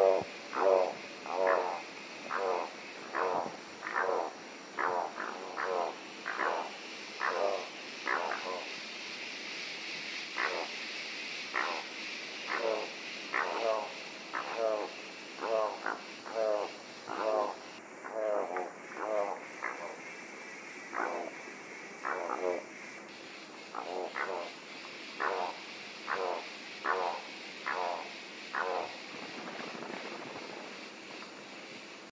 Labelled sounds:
Gould's Toucanet (Selenidera gouldii)
- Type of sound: calls